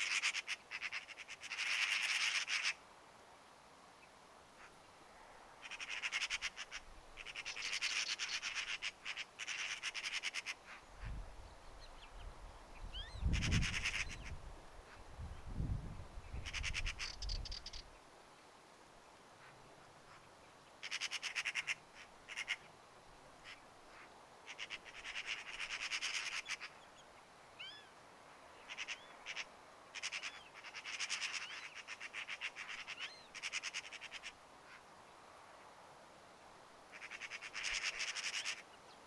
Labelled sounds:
Eurasian Magpie (Pica pica)
- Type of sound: call